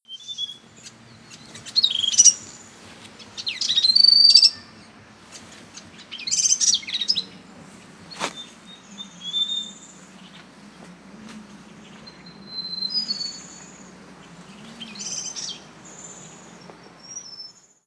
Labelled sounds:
Mountain Tailorbird (Phyllergates cucullatus)
- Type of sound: call, song
- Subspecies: malayanus
- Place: Bukit Fraser, Raub, Pahang, Malaysia
- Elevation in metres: 1300
- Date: 2014-12-25 13:00